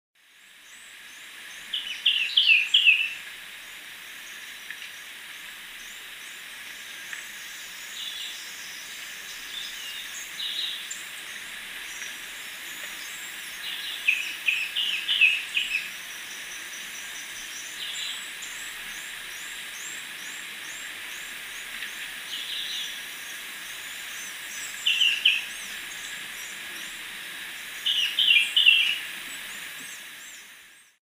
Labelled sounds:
Black-and-white Becard (Pachyramphus albogriseus)
- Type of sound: song
- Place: Esmeraldas: San Vicente Alto, Cordillera de Lachas, Cotacachi-Cayapas Ecological Reserve, Ecuador
- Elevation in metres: 1750
- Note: Moore et al. 2013: Bird Sounds of Ecuador DVD Second interval shortened